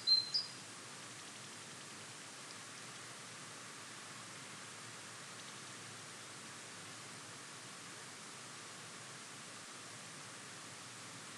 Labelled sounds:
Hazel Grouse (Tetrastes bonasia)